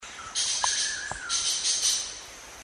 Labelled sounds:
Squirrel Cuckoo (Piaya cayana)
- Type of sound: call
- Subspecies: mesura
- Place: Sector Colibrí, Cordillera del Cóndor (Zamora Chinchipe), Ecuador
- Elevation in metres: 1400
- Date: 2012-11-07 12:00